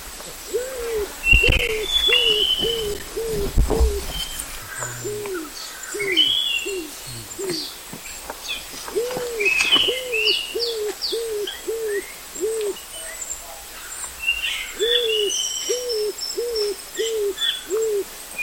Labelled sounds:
Pink-headed Imperial Pigeon (Ducula rosacea)
- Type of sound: call
- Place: Wetar Island, Indonesia
- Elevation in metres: 190
- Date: 2014-10-11 15:30